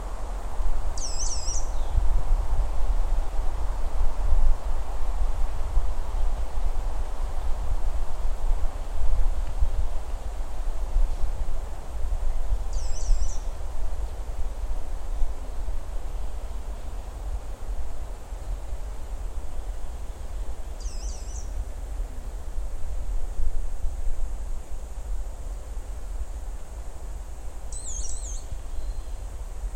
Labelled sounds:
Sumba Myzomela (Myzomela dammermani)
- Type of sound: song
- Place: Wanggameti National Park, East Sumba, Indonesia
- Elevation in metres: 500
- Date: 2014-07-28 11:15